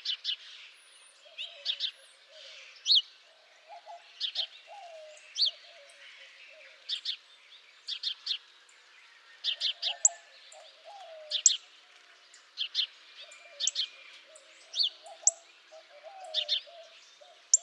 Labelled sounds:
Northern Cardinal (Cardinalis cardinalis)